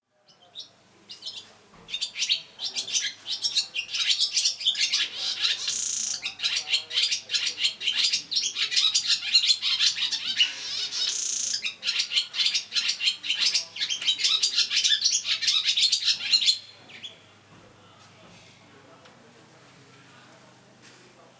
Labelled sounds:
Barn Swallow (Hirundo rustica)
- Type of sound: song
- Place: Cordes-sur-Ciel, Tarn, Occitanie, France
- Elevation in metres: 280
- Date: 2021-04-30 15:30
- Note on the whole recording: High-pass filtered (1000Hz, 6dB). dc-r302 + em272 clippy stereo